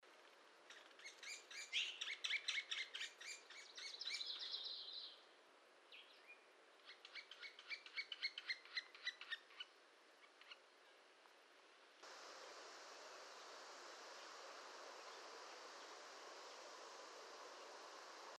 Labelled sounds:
Arizona Woodpecker (Leuconotopicus arizonae)
- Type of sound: call
- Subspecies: arizonae
- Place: Rucker Canyon, Chiricahua Mountains, United States
- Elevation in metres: 1700
- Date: 2015-05-31 10:53
- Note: interaction whickers of two birds